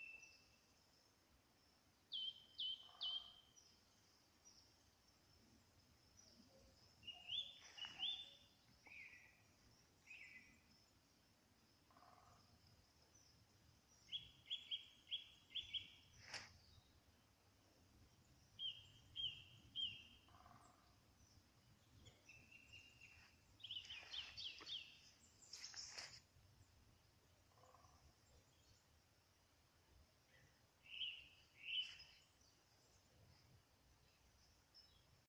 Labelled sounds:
Song Thrush (Turdus philomelos)
- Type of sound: call